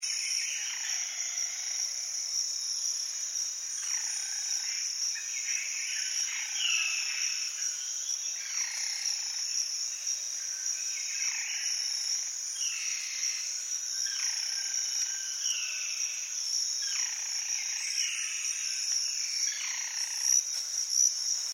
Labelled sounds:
Olive-backed Foliage-gleaner (Automolus infuscatus)
- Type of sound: song
- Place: ZF3, Km 41, Manaus, Brazil
- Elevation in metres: 130
- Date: 2015-09-10 06:30
- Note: Response to playback from a bird in dense understory, about 2m up. Bret Whitney recording simultaneously